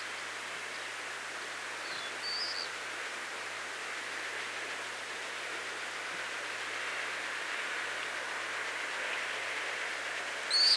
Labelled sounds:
Pallid Swift (Apus pallidus)
- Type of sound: flight call
- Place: Port-Vendres, Pyrénées-Orientales, Occitanie, France
- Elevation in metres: 50
- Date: 2018-05-20 06:30
- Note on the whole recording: One bird among a flock of Common swifts